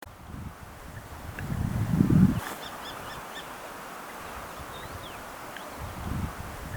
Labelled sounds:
Common Kestrel (Falco tinnunculus)
- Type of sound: flight call
- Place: Zhanakorgan District, Kyzylorda Province, Kazakhstan
- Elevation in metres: 360
- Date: 2014-05-03 05:30